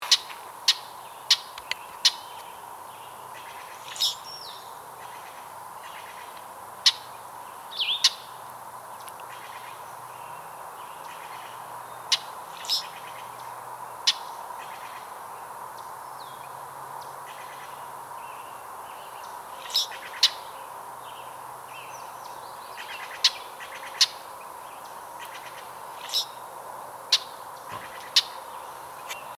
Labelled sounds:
Brewer's Blackbird (Euphagus cyanocephalus)
- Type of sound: song
- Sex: male
- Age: adult
- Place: Davis Creek Regional Park, Washoe County, Nevada, United States
- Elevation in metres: 1600
- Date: 2020-07-03 08:30
- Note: About 5m away in Jeffrey pine forest near a lake surrounded by riparian vegetation. Male vocalizing with female perched next to it and near their nest, which was about 10m up in a large Jeffrey Pine